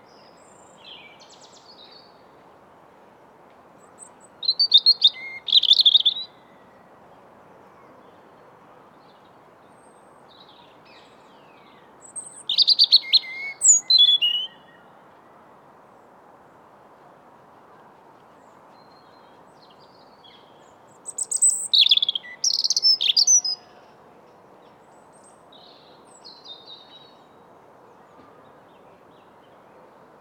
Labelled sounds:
European Robin (Erithacus rubecula)
- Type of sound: song